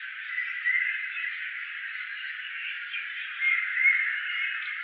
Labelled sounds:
Large Hawk-Cuckoo (Hierococcyx sparverioides)
- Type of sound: song
- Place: Muang Pattaya, Amphoe Bang Lamung, Chang Wat Chon Buri, Thailand
- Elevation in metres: 20
- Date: 2017-02-01 08:00